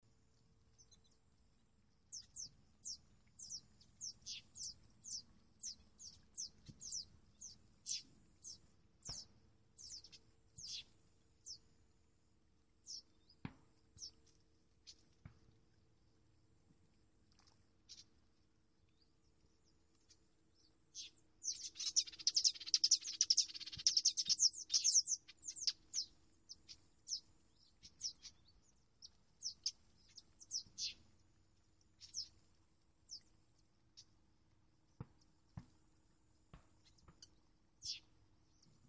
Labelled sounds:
Black-headed Weaver (Ploceus melanocephalus)
- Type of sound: call, song
- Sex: female, male
- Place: brazo del este, sevilla, andalucía, Spain
- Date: 2015-07-29